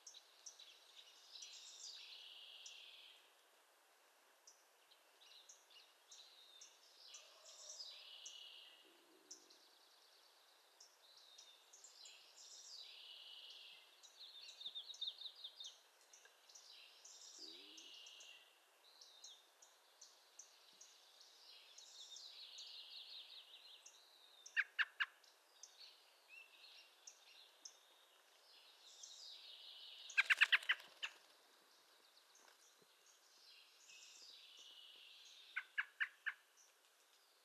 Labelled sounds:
American Robin (Turdus migratorius)
- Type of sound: call